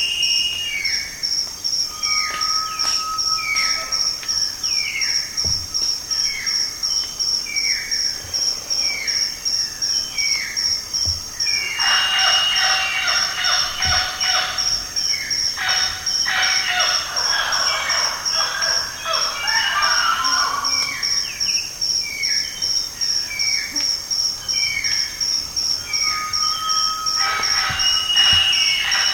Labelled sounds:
Great Jacamar (Jacamerops aureus)